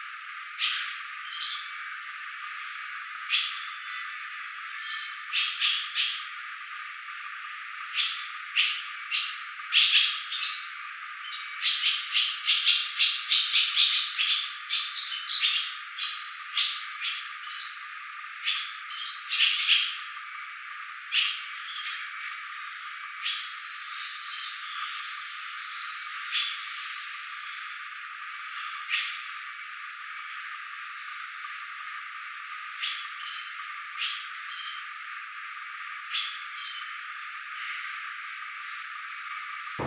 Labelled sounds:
Barn Swallow (Hirundo rustica)